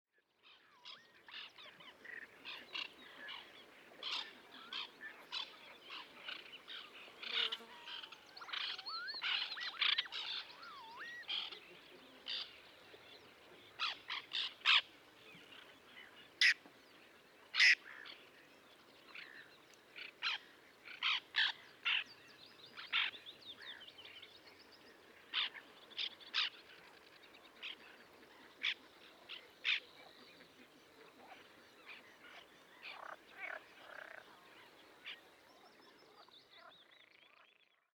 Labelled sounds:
White-winged Tern (Chlidonias leucopterus)
- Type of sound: call
- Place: Biebrza National Park, Poland
- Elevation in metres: 110
- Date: 2016-05-10 10:20